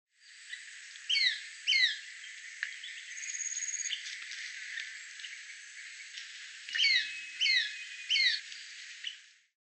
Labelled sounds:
Ochre-bellied Flycatcher (Mionectes oleagineus)